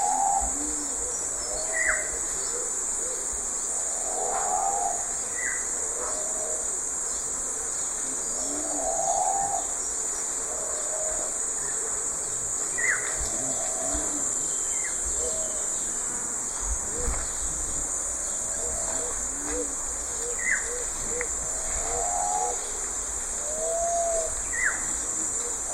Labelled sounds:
Flores Sea Cuckoo-Dove (Macropygia macassariensis)
- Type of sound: call